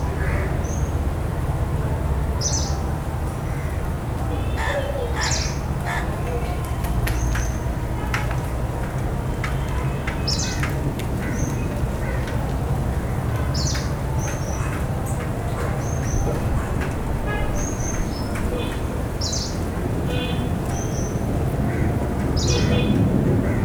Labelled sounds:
Green Warbler (Phylloscopus nitidus)
- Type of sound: call